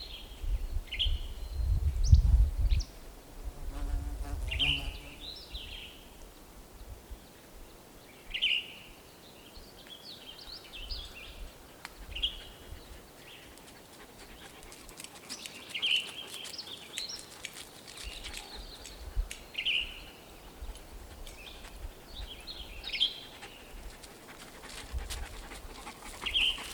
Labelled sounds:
Western Tanager (Piranga ludoviciana)
- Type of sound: call
- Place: Big Elk Meadows Trail, United States
- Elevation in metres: 2300
- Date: 2018-06-12 10:53
- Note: Same bird as XC424051. Natural vocalization in a stand of Ponderosa Pines